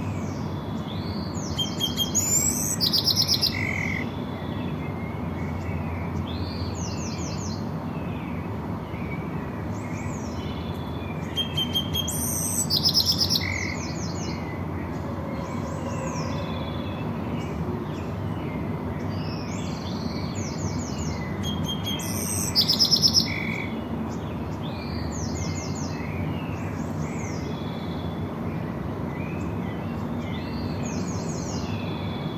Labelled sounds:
Song Sparrow (Melospiza melodia)
- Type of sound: song